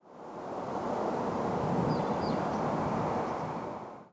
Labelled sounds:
Great Tit (Parus major)
- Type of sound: call
- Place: Monument A Georges Brugmann (near Jette), Bruxelles, Belgium
- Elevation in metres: 40
- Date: 2020-03-30 05:44
- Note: NFC-recording. Editing: amplify +15db